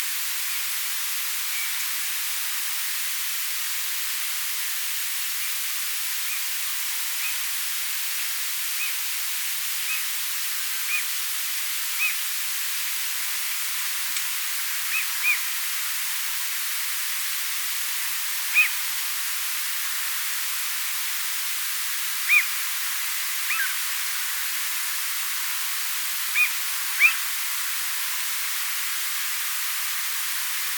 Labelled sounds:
Common Gull (Larus canus)
- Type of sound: nocturnal flight call
- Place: Great Britain (near Ipswich), Suffolk, England, United Kingdom
- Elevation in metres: 30
- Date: 2021-03-30 22:30
- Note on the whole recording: Nocturnal recording